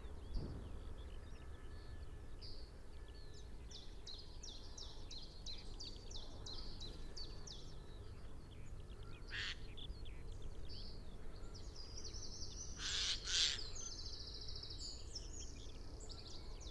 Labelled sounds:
Eurasian Jay (Garrulus glandarius)
- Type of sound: call